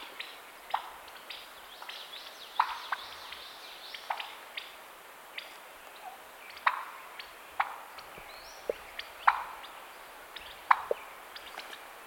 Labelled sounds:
Wild Turkey (Meleagris gallopavo)
- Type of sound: call